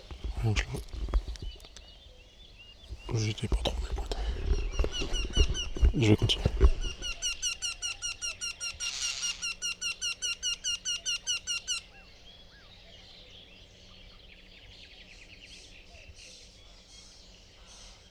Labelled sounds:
Eurasian Wryneck (Jynx torquilla)
- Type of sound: song